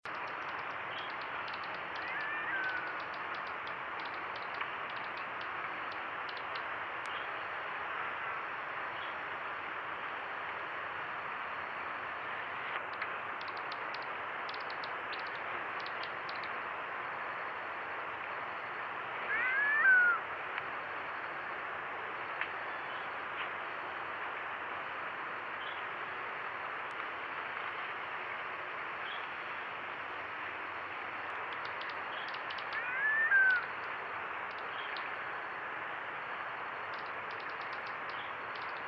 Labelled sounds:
Grey-headed Kite (Leptodon cayanensis)
- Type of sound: call
- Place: Rio Paraíba do Sul, Jacareí, São Paulo, Brazil
- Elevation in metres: 560
- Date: 2007-05-18 10:58
- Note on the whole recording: DCB 580-3h, perched